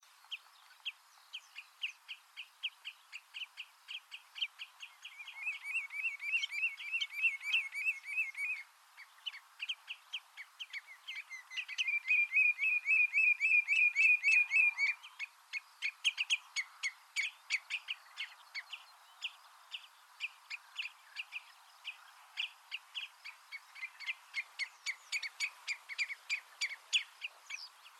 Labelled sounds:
Common Redshank (Tringa totanus)
- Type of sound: call, flight call
- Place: Beauvoir-sur-Mer, Vendée, Pays de la Loire, France
- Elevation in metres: 0
- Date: 2019-06-01 12:00